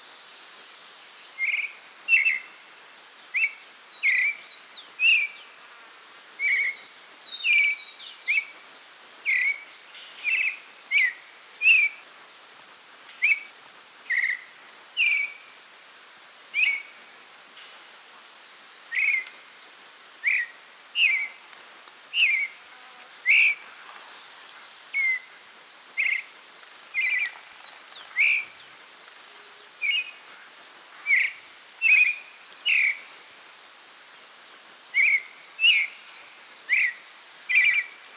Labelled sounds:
Creamy-bellied Thrush (Turdus amaurochalinus)